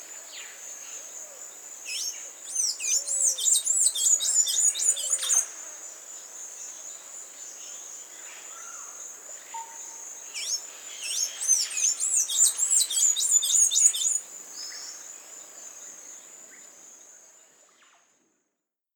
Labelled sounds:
Blue-grey Tanager (Thraupis episcopus)
- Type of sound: song
- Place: Reserva Natural Palmarí, Rio Javarí, AM, Brazil
- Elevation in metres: 80
- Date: 2018-08-26 07:30